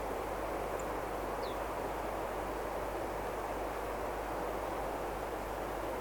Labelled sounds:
Lapland Longspur (Calcarius lapponicus)
- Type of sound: nocturnal flight call
- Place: Sääre, Torgu vald, Saaremaa, Estonia
- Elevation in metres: 10
- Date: 2020-09-24 04:00